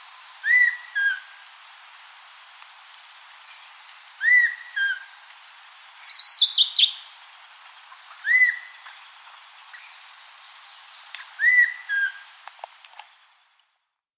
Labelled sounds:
Large-headed Flatbill (Ramphotrigon megacephalum)
- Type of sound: song
- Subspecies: megacephalum
- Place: Parque Estadual Intervales, SP, Brazil
- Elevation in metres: 800
- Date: 2016-09-10 07:30